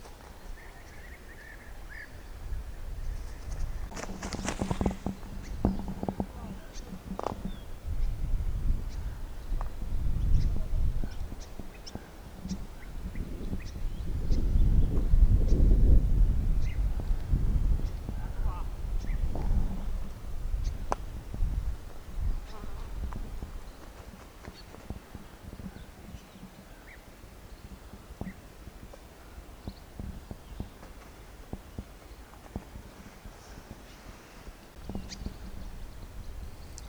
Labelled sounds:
Gurney's Sugarbird (Promerops gurneyi)
- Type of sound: call